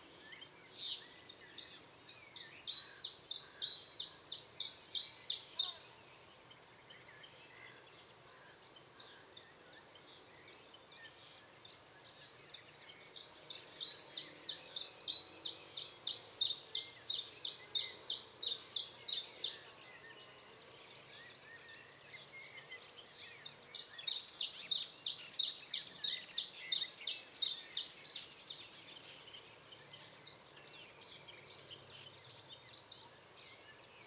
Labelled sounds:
Common Chiffchaff (Phylloscopus collybita)
- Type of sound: song